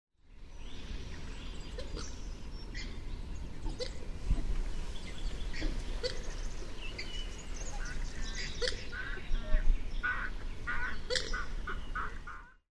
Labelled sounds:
Australasian Swamphen (Porphyrio melanotus)
- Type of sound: call
- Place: Murray Valley National Park--Gulpa Creek Reed Beds, New South Wales, Australia
- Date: 2023-10-15 16:00